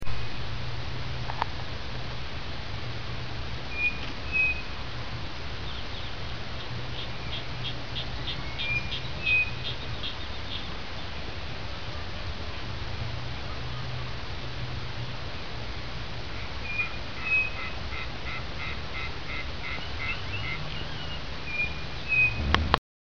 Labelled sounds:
Striped Cuckoo (Tapera naevia)
- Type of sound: call
- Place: Cosiguina Sur, Chinandega, Nicaragua
- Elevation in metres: 20
- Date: 2011-05-26 09:48